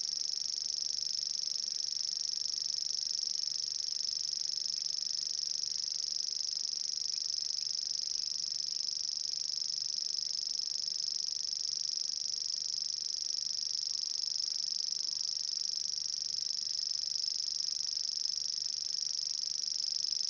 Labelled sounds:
Common Grasshopper Warbler (Locustella naevia)
- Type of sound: song